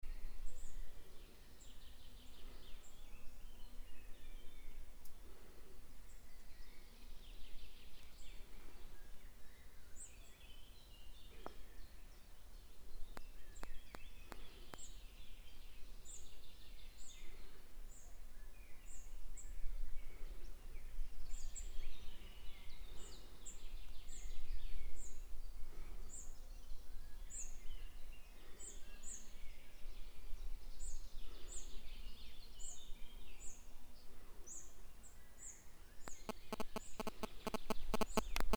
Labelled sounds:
Hawfinch (Coccothraustes coccothraustes)
- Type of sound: call
- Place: Măneasa, Comuna Tetoiu, Județul Vâlcea, Romania
- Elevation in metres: 280
- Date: 2020-05-03 09:00
- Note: Species unknown, maybe someone can help !